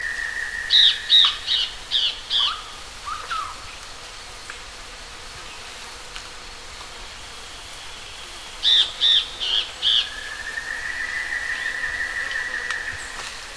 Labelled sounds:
Bertoni's Antbird (Drymophila rubricollis)
- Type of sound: call
- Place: Intervales National Park, Sao Paulo, Brazil
- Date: 2004-08-06 15:30
- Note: ID certainty 100%. (Archiv. tape 332 side A track 32 seq. A)